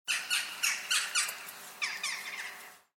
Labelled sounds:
Western Jackdaw (Coloeus monedula)
- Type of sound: flight call
- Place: Uni Campus Im Neuenheimer Feld, Heidelberg, Germany
- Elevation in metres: 110
- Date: 2021-11-21 10:09